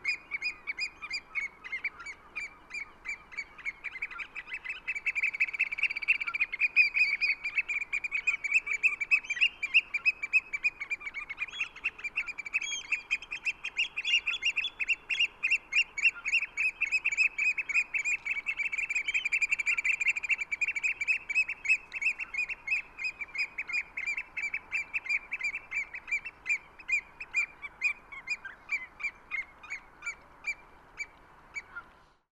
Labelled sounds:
Eurasian Oystercatcher (Haematopus ostralegus)
- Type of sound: call